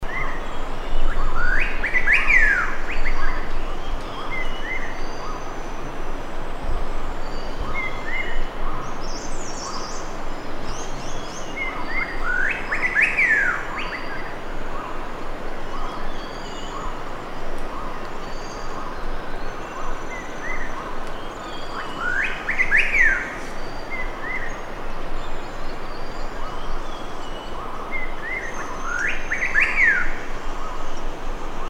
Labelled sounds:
Striated Laughingthrush (Grammatoptila striata)
- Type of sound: song
- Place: Eaglenest Wildlife Sanctuary, Arunachal Pradesh, India
- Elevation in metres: 1300
- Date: 2011-04-19 09:30